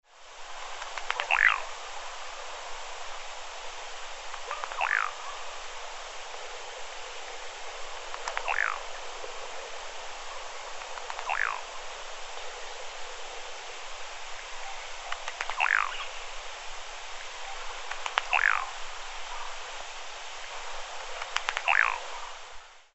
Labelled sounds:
Andean Duck (Oxyura ferruginea)
- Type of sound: call
- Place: Villa Pehuenia-laguna Costa Azul, Neuquen, Argentina
- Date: 2005-01-23